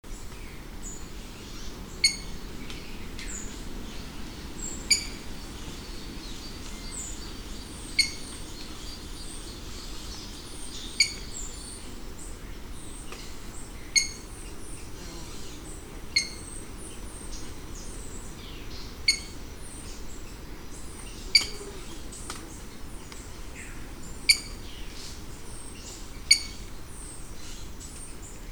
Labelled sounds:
White-bellied Tody-Tyrant (Hemitriccus griseipectus)
- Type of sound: call
- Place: Estação Ecológica de Murici, Alagoas, Brazil
- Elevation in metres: 110
- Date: 2001-11-12 11:35